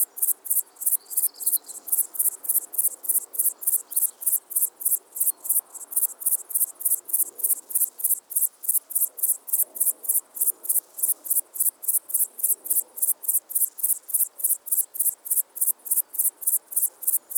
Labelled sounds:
Spanish Green Bush-cricket (Tettigonia hispanica)
- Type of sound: calling song